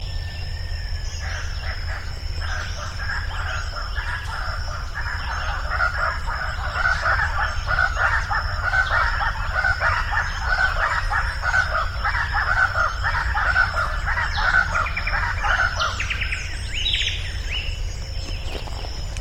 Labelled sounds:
Chestnut-headed Chachalaca (Ortalis ruficeps)
- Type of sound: call
- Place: Bacia 69, Santarem, PA, Brazil
- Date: 2011-01-12 06:35